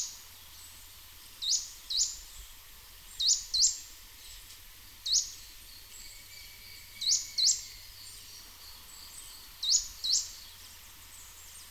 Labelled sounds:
Plain Xenops (Xenops minutus)
- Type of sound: call